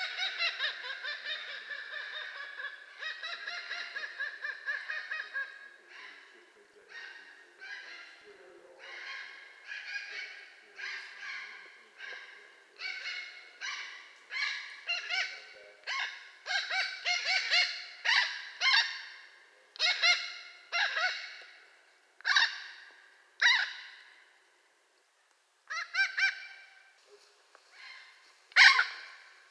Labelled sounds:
Thick-billed Parrot (Rhynchopsitta pachyrhyncha)
- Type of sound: call